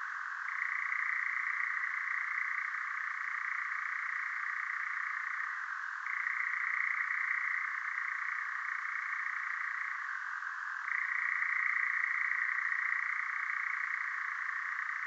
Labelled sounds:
European Nightjar (Caprimulgus europaeus)
- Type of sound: song